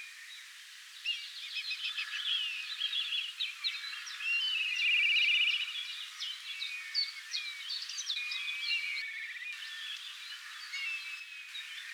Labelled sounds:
Red Kite (Milvus milvus)
- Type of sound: call